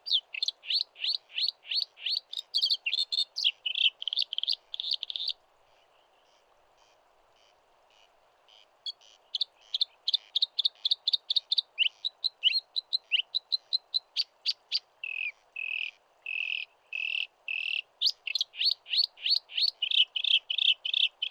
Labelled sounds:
Bluethroat (Luscinia svecica)
- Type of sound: song